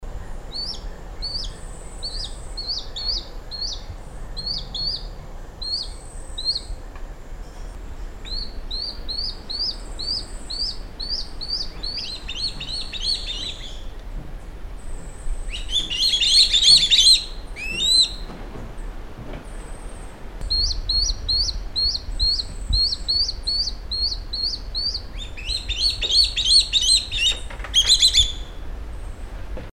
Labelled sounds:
Swallow-tailed Kite (Elanoides forficatus)
- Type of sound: begging call, call
- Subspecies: yetapa
- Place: Altos del Torreón, Altos de Cerro Azul, Panama
- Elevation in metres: 800
- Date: 2014-06-29 11:00
- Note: Young bird perched begging for food. Adult calls, barley alights and passes undentified food to youngster